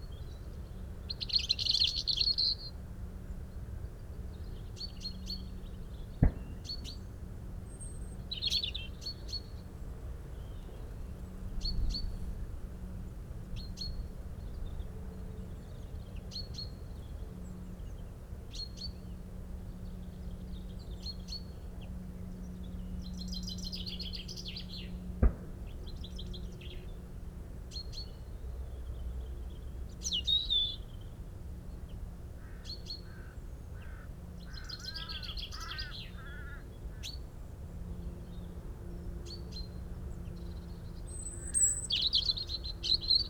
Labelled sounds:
European Robin (Erithacus rubecula)